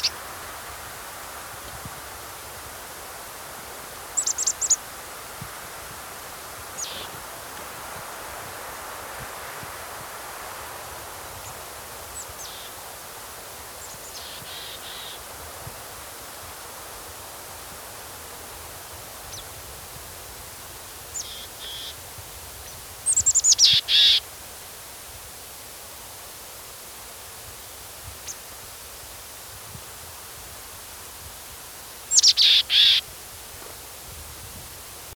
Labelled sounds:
Mountain Chickadee (Poecile gambeli)